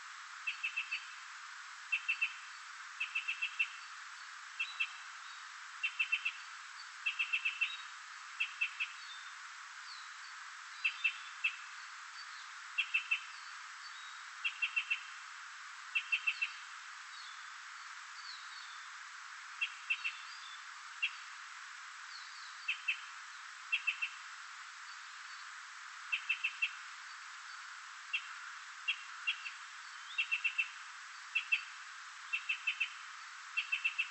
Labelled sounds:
Red Crossbill (Loxia curvirostra)
- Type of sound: call